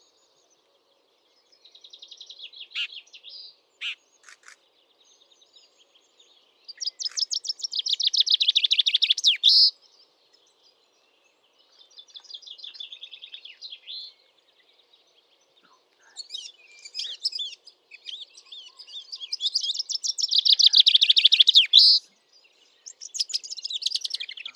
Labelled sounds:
Red-backed Shrike (Lanius collurio)
- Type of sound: song